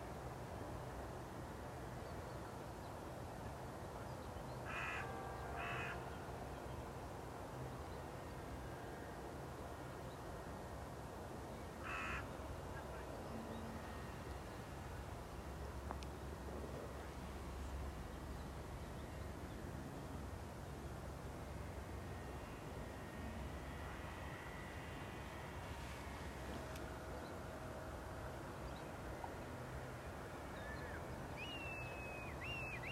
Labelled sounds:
Red Kite (Milvus milvus)